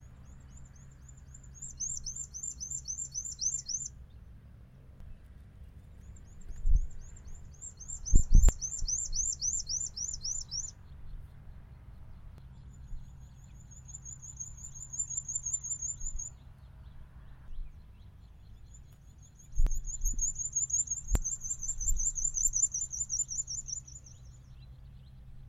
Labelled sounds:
Indochinese Bush Lark (Mirafra erythrocephala)
- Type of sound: song
- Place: Laem Phak Bia, Ban Laem District, Phetchaburi, Thailand
- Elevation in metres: 0
- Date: 2013-06-13 08:30
- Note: I have shortened the intervals between vocalizations by 2-3 seconds